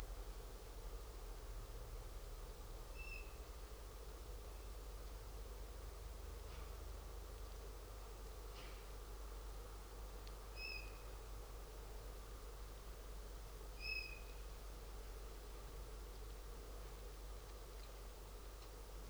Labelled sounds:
European Golden Plover (Pluvialis apricaria)
- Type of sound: flight call
- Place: Rosslare Harbour, Wexford, County Wexford, Ireland
- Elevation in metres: 20
- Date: 2024-02-12 23:00